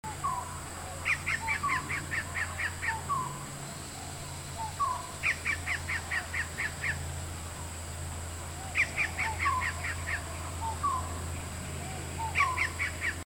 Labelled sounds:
Lineated Barbet (Psilopogon lineatus)
- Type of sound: call
- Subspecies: hodgsoni
- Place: Kinta Wetlands, nr Ipoh, Perak, Malaysia
- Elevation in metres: 20
- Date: 2009-11-23 08:40